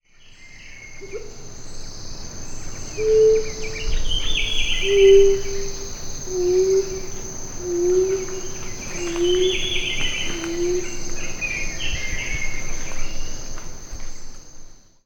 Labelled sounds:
Black-faced Coucal (Centropus melanops)
- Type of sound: song
- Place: PICOP, Philippines
- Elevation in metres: 150